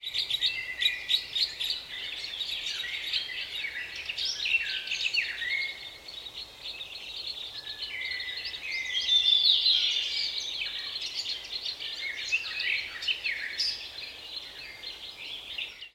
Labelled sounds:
Red Crossbill (Loxia curvirostra)
- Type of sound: flight call
- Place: Gorod Severoural'sk, Sverdlovskaya oblast', Russian Federation
- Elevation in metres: 300
- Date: 2018-06-13 05:00